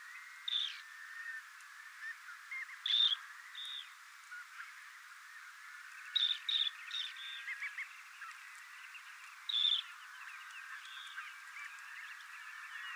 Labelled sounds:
Dunlin (Calidris alpina)
- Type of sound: flight call
- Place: Banc des oiseaux - Rêserve Ornithologique du Gros Banc Merville (near Merville-Franceville-Plage), Calvados, Normandy, France
- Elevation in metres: 0
- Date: 2024-04-29 21:57